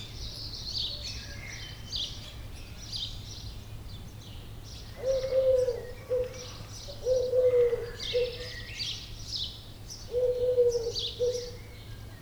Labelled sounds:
Eurasian Collared Dove (Streptopelia decaocto)